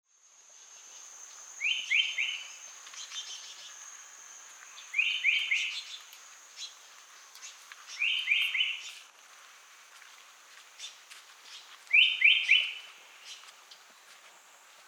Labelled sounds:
Dusky Long-tailed Cuckoo (Cercococcyx mechowi)
- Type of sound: call, song
- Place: Kirimia, Semuliki National Park, Bundibugyo, Western Region, Uganda
- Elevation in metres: 700
- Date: 2015-03-09 09:38